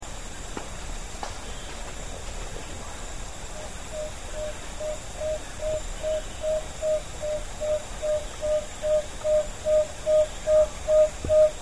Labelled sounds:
Tawny-bellied Screech Owl (Megascops watsonii)
- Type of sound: song
- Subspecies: usta
- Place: Serranía Pilón, Pilón Lajas Biosphere Reserve, Beni, Bolivia
- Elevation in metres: 350
- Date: 1996-11-16 20:11
- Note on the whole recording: After playback. At 700 m altitude